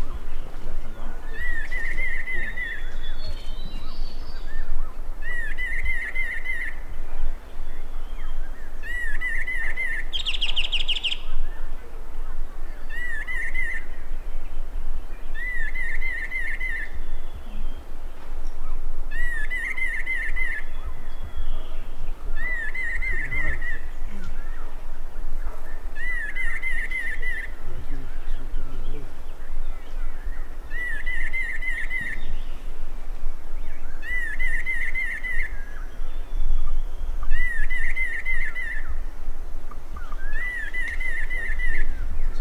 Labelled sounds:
Hoary-throated Barwing (Actinodura nipalensis)
- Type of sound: call